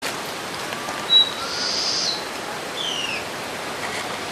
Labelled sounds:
Ochre-rumped Antbird (Drymophila ochropyga)
- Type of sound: song
- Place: Juiz de Fora, Minas Gerais, Brazil
- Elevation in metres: 700
- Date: 2011-09-07 08:30